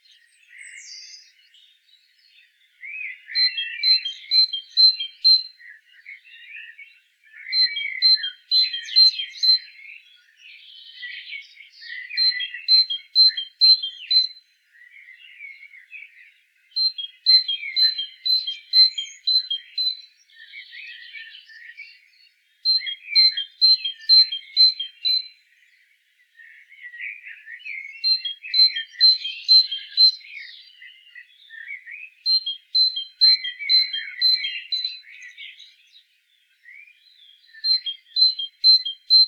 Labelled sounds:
Great Tit (Parus major)
- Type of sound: song